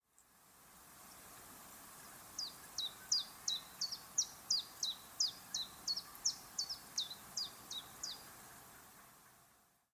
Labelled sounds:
Common Chiffchaff (Phylloscopus collybita)
- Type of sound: song
- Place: Handschuhsheimer Feld, (near Heidelberg), Baden-Württemberg, Germany
- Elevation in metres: 110
- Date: 2021-03-25 15:20